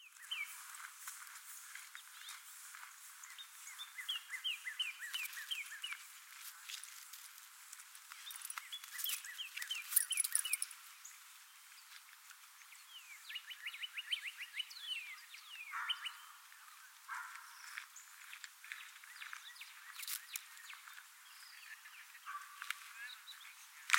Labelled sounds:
Northern Cardinal (Cardinalis cardinalis)
- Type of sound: song
- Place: Peterborough, Peterborough County, Ontario, Canada
- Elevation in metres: 220
- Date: 2015-03-01 8:00